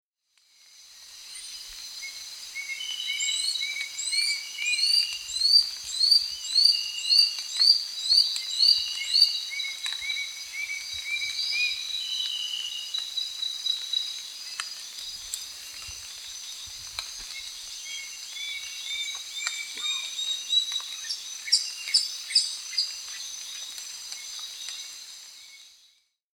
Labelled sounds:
Lanceolated Monklet (Micromonacha lanceolata)
- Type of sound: call
- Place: ACTS Explornapo, Loreto, Peru
- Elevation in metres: 120
- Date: 2010-07-24 6:00